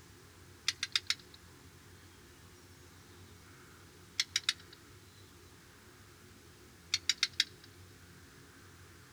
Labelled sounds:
Black Redstart (Phoenicurus ochruros)
- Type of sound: call
- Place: Arrondissement de la Rochelle (near Saint-Xandre), Charente-Maritime, Nouvelle-Aquitaine, France
- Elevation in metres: 20
- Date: 2024-03-17 19:18